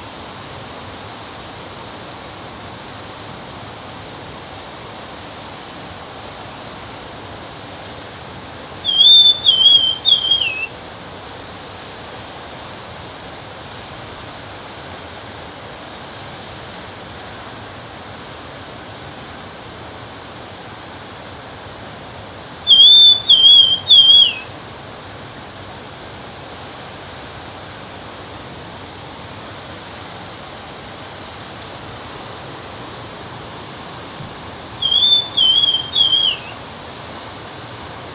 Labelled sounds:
Grey-headed Babbler (Stachyris poliocephala)
- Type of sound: song